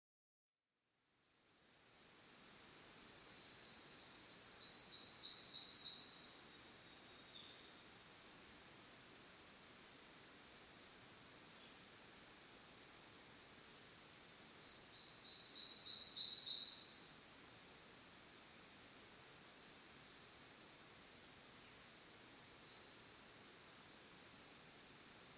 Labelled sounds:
Rufous Scrubbird (Atrichornis rufescens)
- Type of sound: song
- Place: Border Ranges National Park (near Border Ranges), New South Wales, Australia
- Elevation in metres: 800
- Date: 2013-07-09 09:30